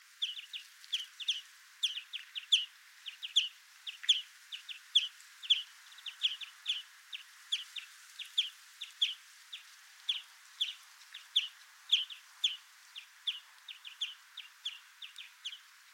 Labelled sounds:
European Greenfinch (Chloris chloris)
- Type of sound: begging call, call
- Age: juvenile
- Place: Straumsbukta SNI, Norway
- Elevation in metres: 10
- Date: 2017-09-08 16:30
- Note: 6-7 birds in a feeding party. Zoom H5 Telinga PRO-X stereo